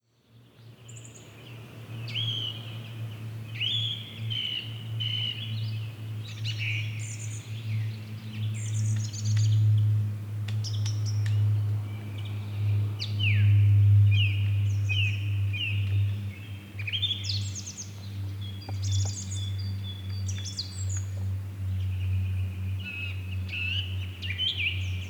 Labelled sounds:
Song Thrush (Turdus philomelos)
- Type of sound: song
- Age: adult
- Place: Naturpark Stromberg-Heuchelberg, Baden-Württemberg, Germany
- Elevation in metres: 280
- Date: 2020-03-01 17:12
- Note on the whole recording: Perched on tall tree. Deciduous forest, nearby a Fir forest. High-pass filter 75 Hz 48 dB, 400 Hz 6 dB